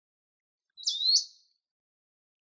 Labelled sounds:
Forest Elaenia (Myiopagis gaimardii)
- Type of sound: song
- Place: Mata da Ozara, São Sebastião do Tocantins, Tocantins, Brazil
- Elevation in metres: 110
- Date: 2014-06-28 11:00